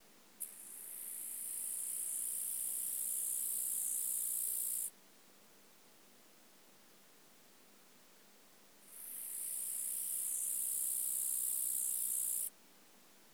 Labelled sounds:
Aeropedellus variegatus
- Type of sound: calling song
- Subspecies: variegatus
- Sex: male
- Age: adult
- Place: Graubünden, Engadin, Muottas Muragl, Switzerland
- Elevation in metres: 2400
- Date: 1991-08-20
- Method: studio recording